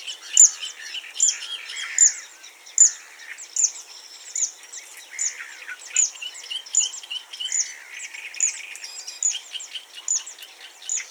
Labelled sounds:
Zitting Cisticola (Cisticola juncidis)
- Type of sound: song